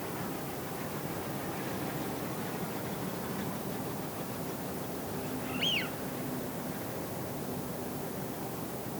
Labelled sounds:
Eurasian Wigeon (Mareca penelope)
- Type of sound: flight call, nocturnal flight call
- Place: Arnhem, Arnhem, Gelderland, Netherlands
- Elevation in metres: 10
- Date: 2019-10-21 03:11